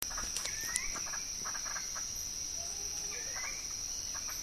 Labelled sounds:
Ruddy Foliage-gleaner (Clibanornis rubiginosus)
- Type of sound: song
- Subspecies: sasaimae
- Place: Cerro de la Paz, nr. Serrania de los Yariguies, mun. Zapatoca Santande, Colombia
- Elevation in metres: 1000
- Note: Former mystery 809